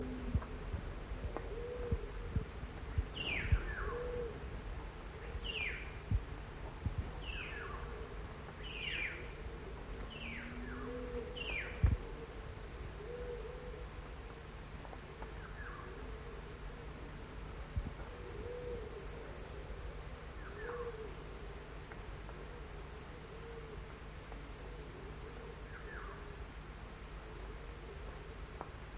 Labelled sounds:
Island Monarch (Monarcha cinerascens)
- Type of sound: call
- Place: Talaud, Indonesia
- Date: 1996-08-17
- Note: Previously published on AVoCet as AV5296. Certainty: slightly less than 100%. ID determined by: [Ed.: matches other more definite FRL cuts]. GPS: estimate from Google Earth. narration sounds slow